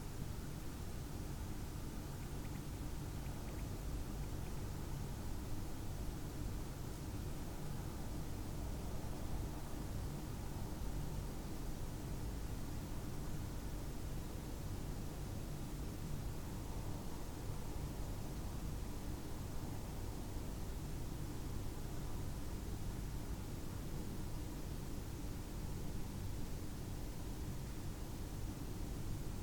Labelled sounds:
Common Quail (Coturnix coturnix)
- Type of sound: nocturnal flight call
- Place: Great Britain, Dorking, Surrey, England, United Kingdom
- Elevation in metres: 50
- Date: 2020-05-26 01:30
- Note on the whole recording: Recorded using Olympus LS-P1 and a clippy EM172 microphone. No modifications to the recording